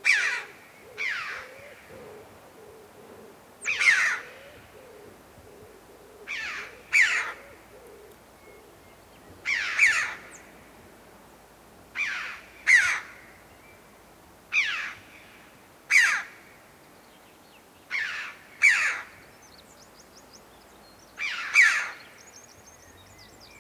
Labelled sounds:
Red-billed Chough (Pyrrhocorax pyrrhocorax)
- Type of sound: call